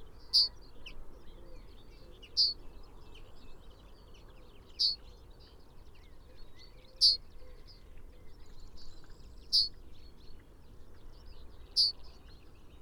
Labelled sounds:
Yellowhammer (Emberiza citrinella)
- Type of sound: call